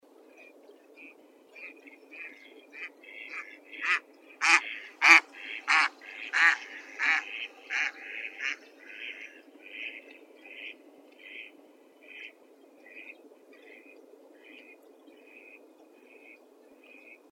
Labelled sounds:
Mallard (Anas platyrhynchos)
- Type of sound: call
- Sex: female, male
- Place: Buytenpark dgp, Zoetermeer, ZH, Netherlands
- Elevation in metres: -5
- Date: 2014-03-13 10:25